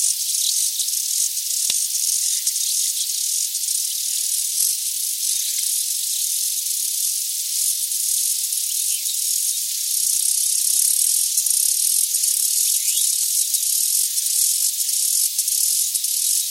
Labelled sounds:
Rudd's Lark (Heteromirafra ruddi)
- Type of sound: call